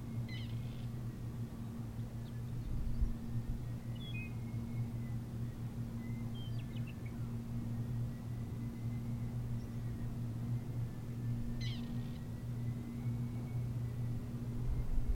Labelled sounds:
Western Meadowlark (Sturnella neglecta)
- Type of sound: song